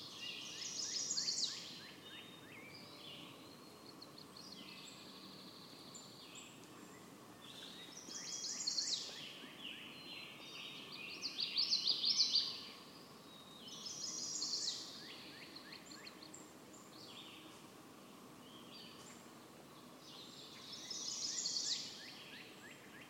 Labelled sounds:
Chestnut-sided Warbler (Setophaga pensylvanica)
- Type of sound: song